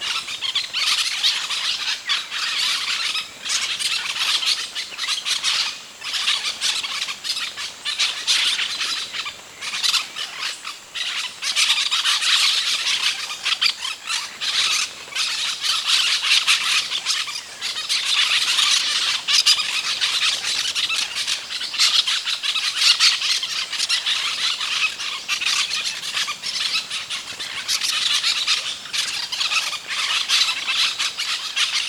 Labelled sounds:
Brown-throated Parakeet (Eupsittula pertinax)
- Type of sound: song